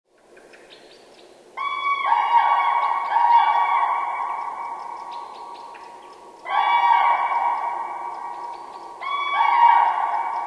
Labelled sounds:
Common Crane (Grus grus)
- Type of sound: duet, song
- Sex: female, male
- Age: adult
- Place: Gmina Stary Brus (near Kołacze), włodawski, lubelskie, Poland
- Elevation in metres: 160
- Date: 2021-03-19 17:00